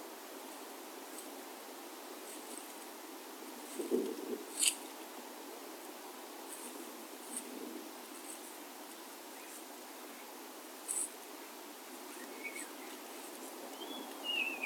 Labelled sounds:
Common Starling (Sturnus vulgaris)